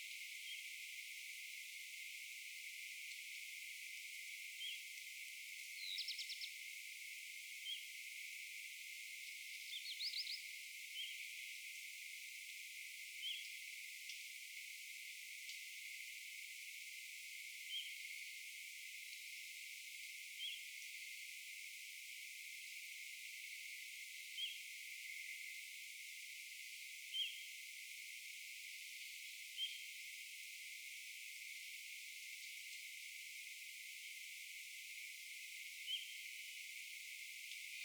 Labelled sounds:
Little Ringed Plover (Charadrius dubius)
- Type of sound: Nocturnal flight call., flight call
- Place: Savigny-sur-Orge, Essonne, Île-de-France, France
- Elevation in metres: 50
- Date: 2019-06-01 03:49
- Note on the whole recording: Interesting because flying clearly in south direction. North--->South. So can we consider that's the beginning of post-nuptial migration?